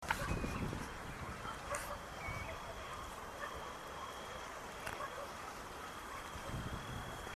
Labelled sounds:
Common Ringed Plover (Charadrius hiaticula)
- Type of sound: call
- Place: Paul de Lagos, Lagos, Faro, Portugal
- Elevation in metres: 30
- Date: 2018-08-23 20:31